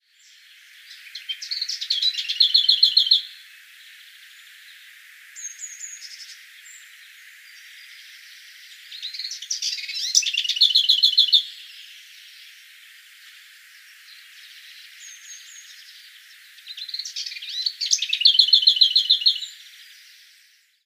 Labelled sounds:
Lesser Whitethroat (Curruca curruca)
- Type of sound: Song
- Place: Heide-Ruesdorf, Dithmarschen, Schleswig-Holstein, Germany
- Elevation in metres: 7
- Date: 2008-04-26
- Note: in the morning in my garden